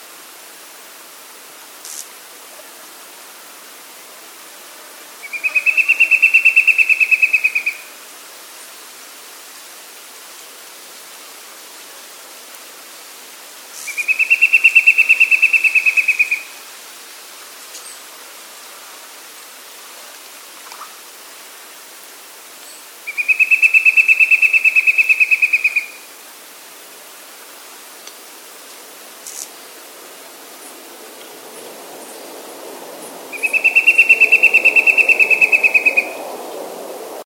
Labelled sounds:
Western Fire-eye (Pyriglena maura)